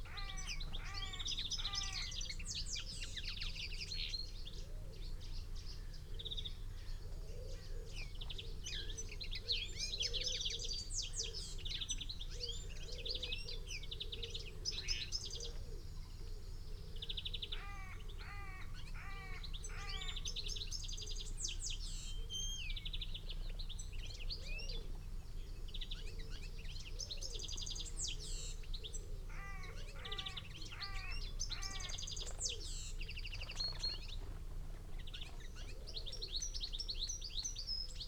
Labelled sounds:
European Goldfinch (Carduelis carduelis)